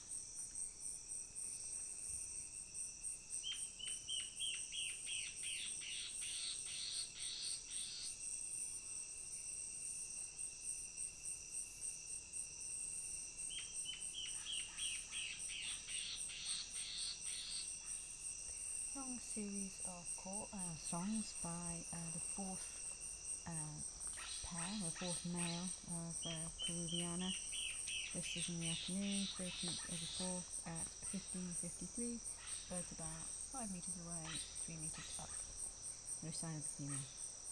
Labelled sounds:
Peruvian Warbling Antbird (Hypocnemis peruviana)
- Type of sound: song